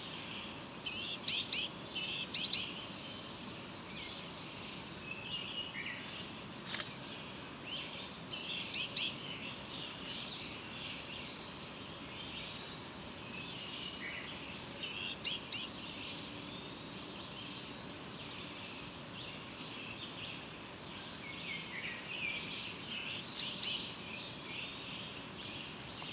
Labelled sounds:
Blue-grey Gnatcatcher (Polioptila caerulea)
- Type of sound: call